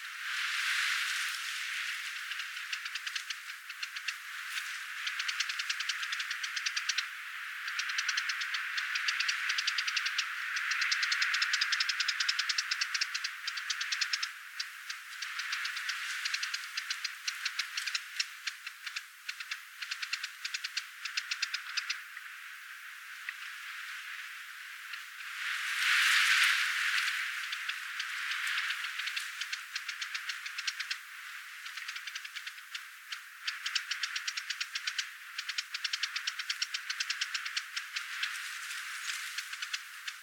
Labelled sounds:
Sardinian Warbler (Curruca melanocephala)
- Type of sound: alarm call